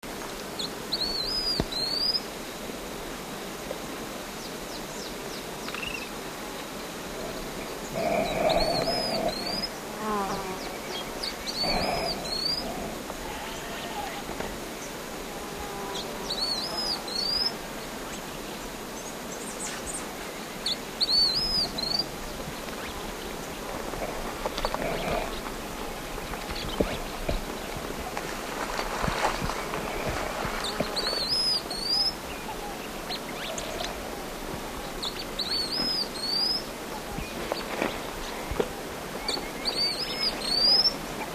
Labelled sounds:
White-naped Xenopsaris (Xenopsaris albinucha)
- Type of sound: song
- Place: Curaçá, Bahia, Brazil
- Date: 1997-01-25